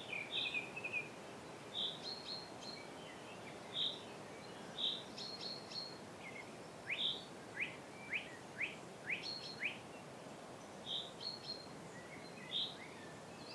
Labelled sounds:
Common Chaffinch (Fringilla coelebs)
- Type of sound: call